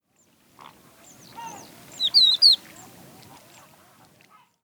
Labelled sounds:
Crested Lark (Galerida cristata)
- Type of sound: song
- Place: Saintes-Maries-de-la-Mer, Bouches-du-Rhône, Provence-Alpes-Côte d'Azur, France
- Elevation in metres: 0
- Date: 2020-06-03 09:30